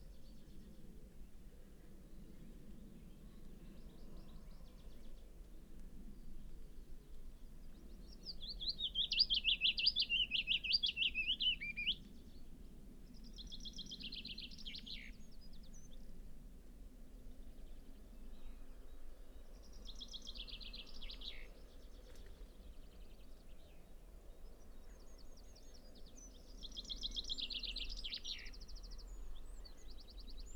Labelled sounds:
Willow Warbler (Phylloscopus trochilus)
- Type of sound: song